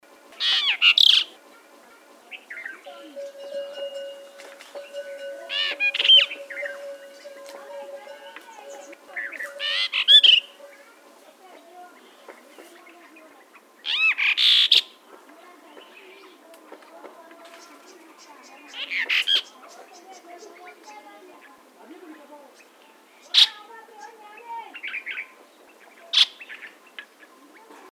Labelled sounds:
Brahminy Starling (Sturnia pagodarum)
- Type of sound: song
- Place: Mt Abu, Rajasthan, India
- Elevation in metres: 1300
- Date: 2014-01-18 09:45
- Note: Same individual as on XC165865, XC165866